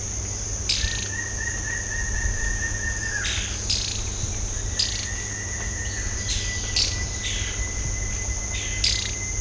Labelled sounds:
Plain-throated Antwren (Isleria hauxwelli)
- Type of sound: song
- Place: Pantiacolla Lodge, Madre de Dios, Peru
- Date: 2001-10-10
- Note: series of close churrs. Habitat: Evergreen lowland forest, Terra firme forest. Ref: PC12B709